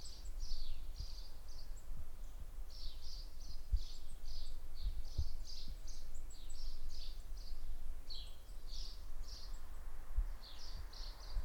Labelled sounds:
Goldcrest (Regulus regulus)
- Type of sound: song